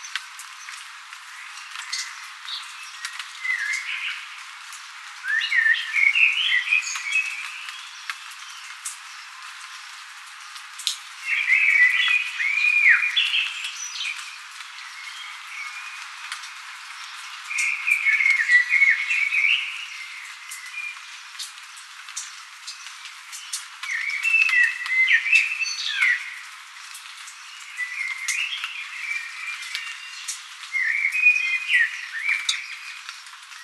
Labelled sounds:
Common Blackbird (Turdus merula)
- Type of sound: song